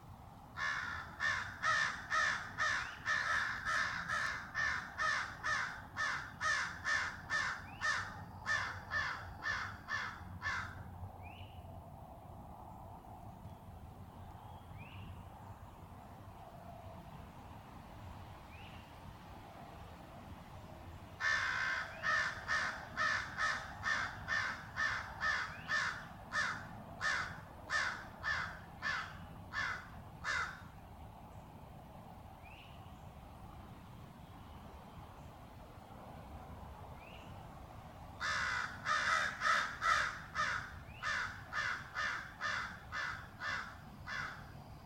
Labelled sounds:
American Crow (Corvus brachyrhynchos)
- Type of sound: call
- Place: South end of Lakeview Rd, Bloomington, Hennepin County, Minnesota, United States
- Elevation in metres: 260
- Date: 2020-07-12 06:00